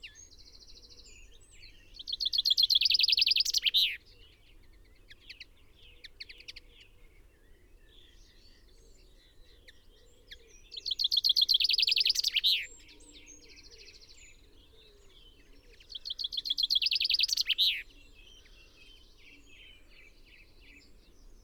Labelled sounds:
Common Chaffinch (Fringilla coelebs)
- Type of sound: song